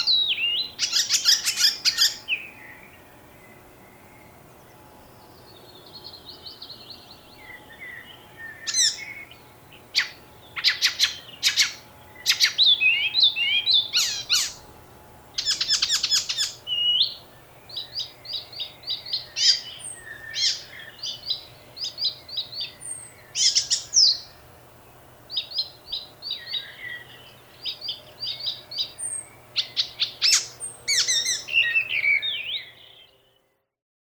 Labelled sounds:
Icterine Warbler (Hippolais icterina)
- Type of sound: song